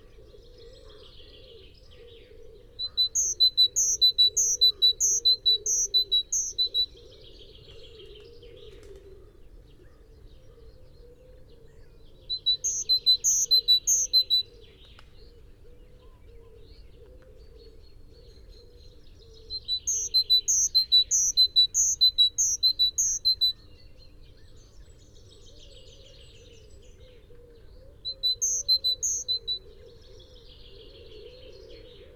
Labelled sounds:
Great Tit (Parus major)